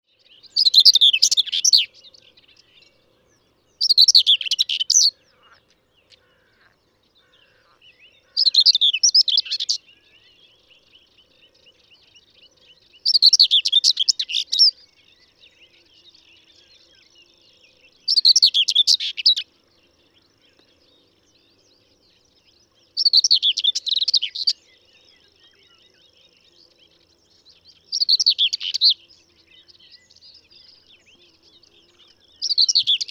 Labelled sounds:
Common Whitethroat (Curruca communis)
- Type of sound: song
- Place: Vielverge, Côte-d'Or, Burgandy, France
- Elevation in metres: 180
- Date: 2013-06-30 06:00